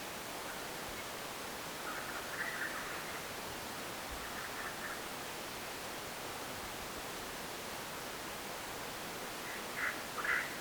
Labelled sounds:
Little Greenbul (Eurillas virens)